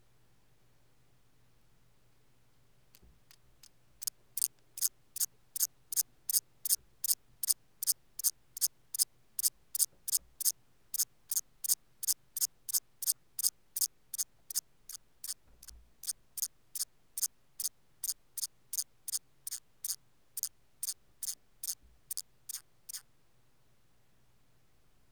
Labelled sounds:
Thyreonotus corsicus
- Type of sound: calling song
- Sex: male
- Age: adult
- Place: Provence, Maussane-les-Alpilles, France
- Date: 2019-06-19 19:33
- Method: studio recording